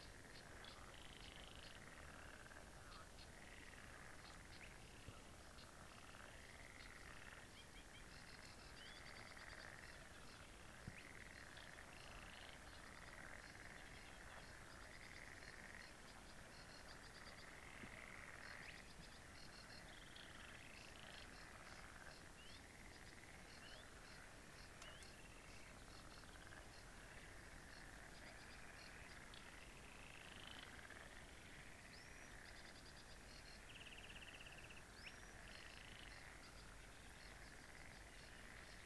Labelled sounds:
Baillon's Crake (Zapornia pusilla)
- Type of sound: song